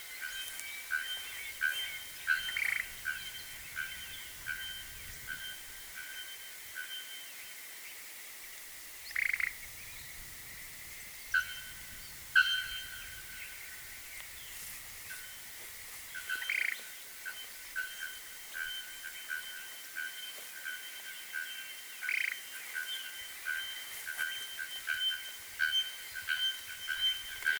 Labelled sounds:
Small-headed Elaenia (Elaenia sordida)
- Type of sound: call